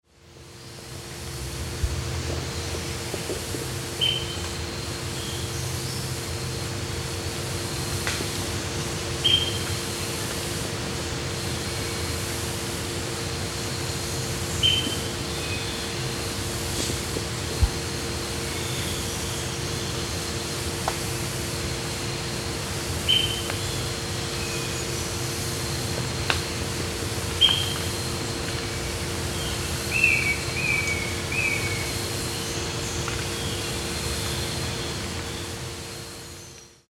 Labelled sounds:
Pale-edged Flycatcher (Myiarchus cephalotes)
- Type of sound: call, calls
- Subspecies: cephalotes
- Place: Morona-Santiago: w-slope Cord. de Cutucú, Ecuador
- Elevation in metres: 1550
- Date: 2002-08-23 09:20